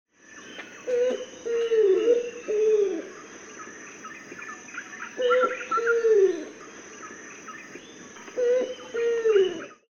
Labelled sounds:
Bornean Ground Cuckoo (Carpococcyx radiceus)
- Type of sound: song
- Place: Lower Kinabatangan River, Sabah, Borneo, Malaysia
- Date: 2017-02-14 07:00